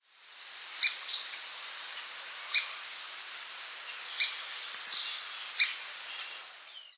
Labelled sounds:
Grey-capped Pygmy Woodpecker (Yungipicus canicapillus)
- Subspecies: swinhoei
- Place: Jianfengling, Hainan, China
- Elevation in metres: 1000
- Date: 2014-01-06 11:30